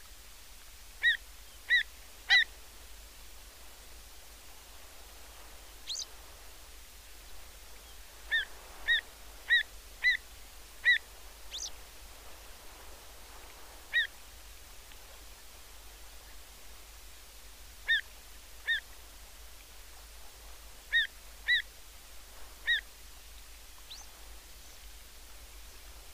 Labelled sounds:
Pied Avocet (Recurvirostra avosetta)
- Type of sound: call